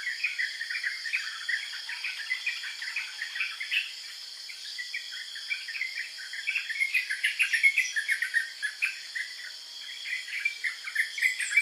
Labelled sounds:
Yellow-vented Bulbul (Pycnonotus goiavier)
- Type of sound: song